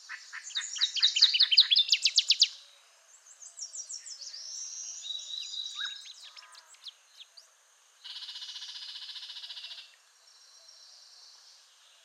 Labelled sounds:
Northern Waterthrush (Parkesia noveboracensis)